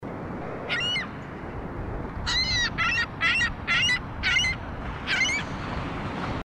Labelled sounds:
Ring-billed Gull (Larus delawarensis)
- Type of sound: call
- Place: Long Beach, Long Island, New York, United States
- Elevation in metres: 0
- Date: 2014-08-09 07:30
- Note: habitat: shore line, city beach under airport landing route behaviour: two birds were fighting over food